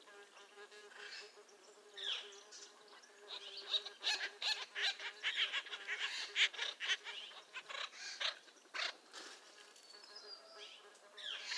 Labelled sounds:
Acorn Woodpecker (Melanerpes formicivorus)
- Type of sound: call